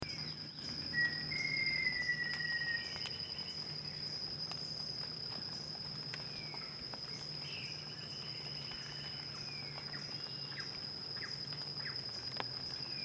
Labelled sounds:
Black-faced Antthrush (Formicarius analis)
- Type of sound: song
- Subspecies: paraensis
- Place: Parauapebas, Pará, Brazil
- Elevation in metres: 700
- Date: 2019-04-25 07:00